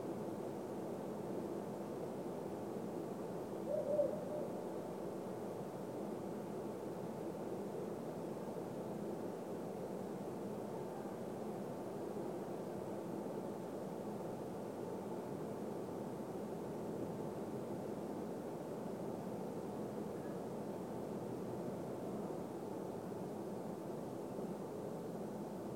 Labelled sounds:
Himalayan Owl (Strix nivicolum)
- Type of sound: song